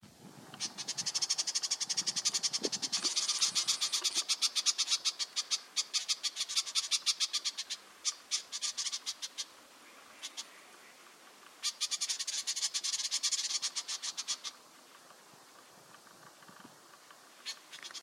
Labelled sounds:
Yemen Warbler (Curruca buryi)
- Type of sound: alarm call
- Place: Bihan, Abha, Aseer Province, Saudi Arabia
- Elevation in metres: 2700
- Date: 2020-01-11 07:30
- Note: lured in by pishing; used high-pass filter